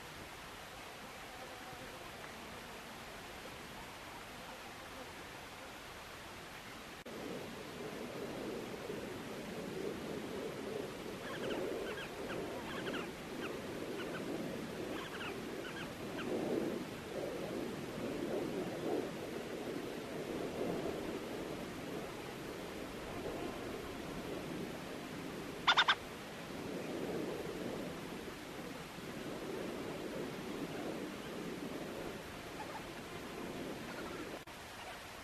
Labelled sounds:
Collared Pratincole (Glareola pratincola)